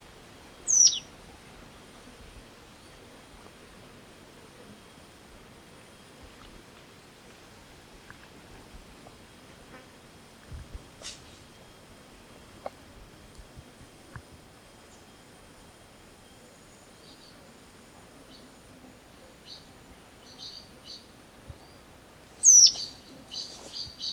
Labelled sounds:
Greenish Elaenia (Myiopagis viridicata)
- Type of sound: call
- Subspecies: viridicata
- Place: Cristalino Jungle Lodge, MT, Brazil
- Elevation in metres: 260
- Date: 2006-09-18 11:15